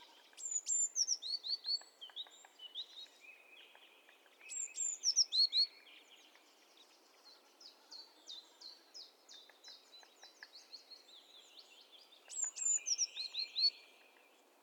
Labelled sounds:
Eurasian Blue Tit (Cyanistes caeruleus)
- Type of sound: song
- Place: Ärtsjöarna, Falun, Sweden
- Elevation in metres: 180
- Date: 2020-04-26 06:40
- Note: Song from a low bush in the wetland